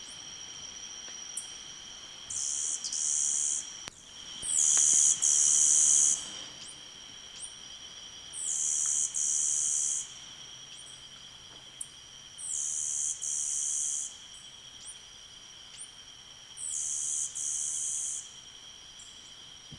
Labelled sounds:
Orange-billed Sparrow (Arremon aurantiirostris)